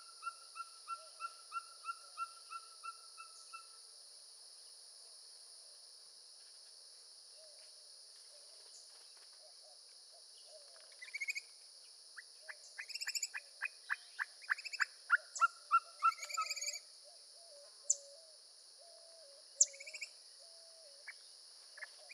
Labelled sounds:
Ferruginous Pygmy Owl (Glaucidium brasilianum)